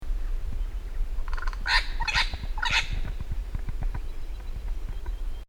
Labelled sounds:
Little Wattlebird (Anthochaera chrysoptera)
- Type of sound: song
- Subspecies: chrysoptera
- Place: Mogo Creek, Yengo National Park, New South Wales, Australia
- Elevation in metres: 240